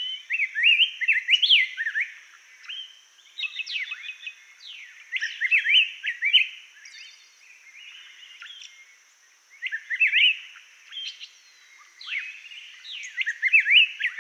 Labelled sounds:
Yellow Grosbeak (Pheucticus chrysopeplus)
- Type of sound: song